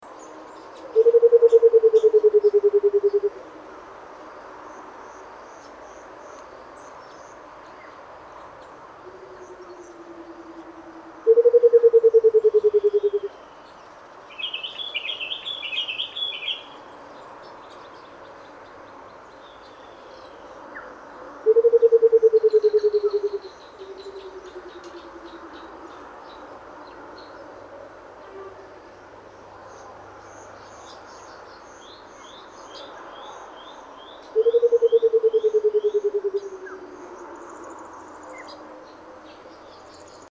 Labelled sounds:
White-browed Coucal (Centropus superciliosus)
- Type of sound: song
- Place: Kamfinsa Area, Copperbelt Province, Zambia
- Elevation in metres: 1200
- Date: 2024-01-07